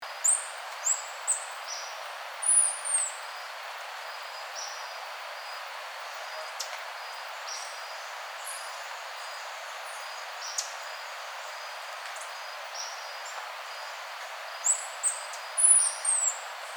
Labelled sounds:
Russet Antshrike (Thamnistes anabatinus)
- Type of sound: call
- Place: Cascada de San Rafael, Napo, Ecuador
- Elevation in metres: 1200
- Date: 2008-01-10 11:00
- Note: originally posted as a mystery recording nr 659, ID'd by Nick Athanas and others